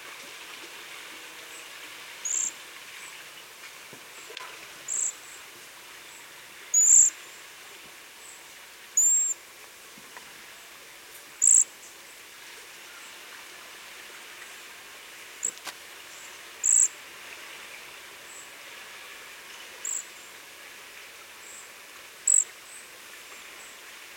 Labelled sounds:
Cedar Waxwing (Bombycilla cedrorum)
- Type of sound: call